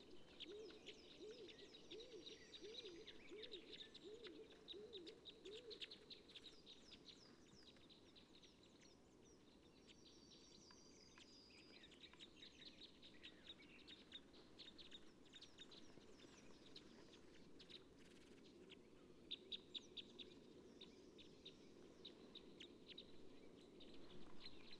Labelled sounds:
Red Crossbill (Loxia curvirostra)
- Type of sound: flight call